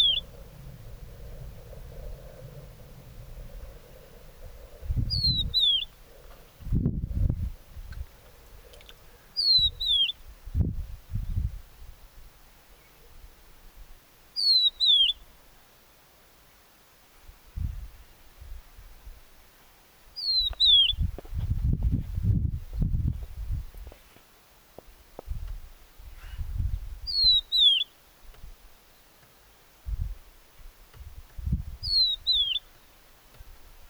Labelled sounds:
Rufous-naped Lark (Mirafra africana)
- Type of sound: song